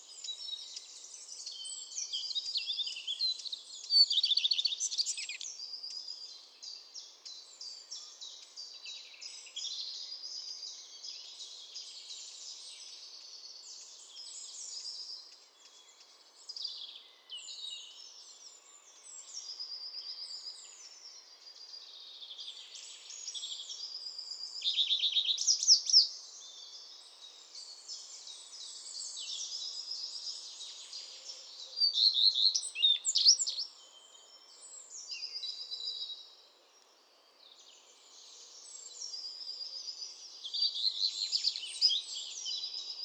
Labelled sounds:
Common Redstart (Phoenicurus phoenicurus)
- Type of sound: song